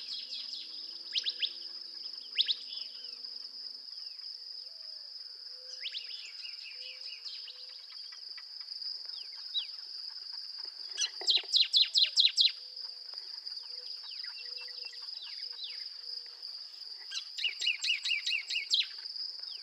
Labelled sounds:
Canyon Towhee (Melozone fusca)
- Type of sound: song